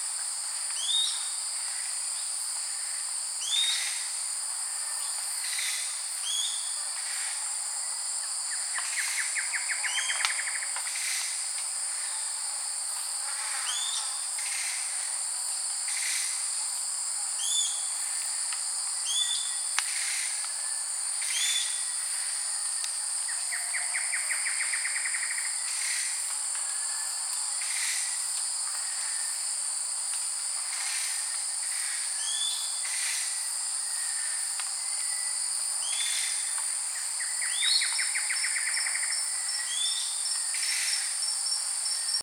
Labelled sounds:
Dugand's Antwren (Herpsilochmus dugandi)
- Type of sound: song